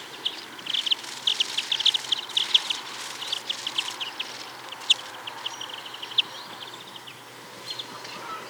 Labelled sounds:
European Greenfinch (Chloris chloris)
- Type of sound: flight call
- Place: Les Bréviaires, Yvelines, Île-de-France, France
- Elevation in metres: 170
- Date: 2019-08-03 06:30